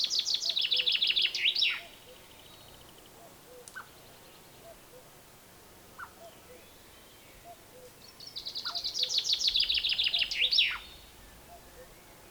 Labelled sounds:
Common Chaffinch (Fringilla coelebs)
- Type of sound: song